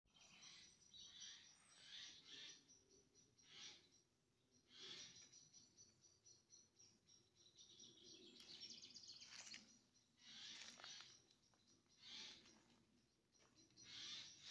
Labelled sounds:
Eurasian Jay (Garrulus glandarius)
- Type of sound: call
- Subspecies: cervicalis
- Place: Tassadane Haddada, Wilaya de Jijel, Algeria
- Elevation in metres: 950
- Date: 2018-05-25 09:24